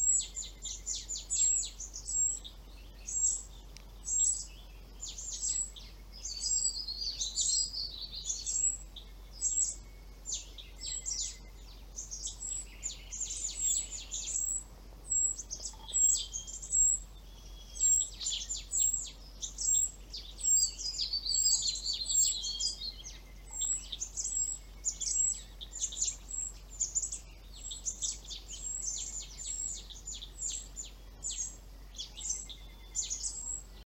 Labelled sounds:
Rufous-bellied Niltava (Niltava sundara)
- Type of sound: call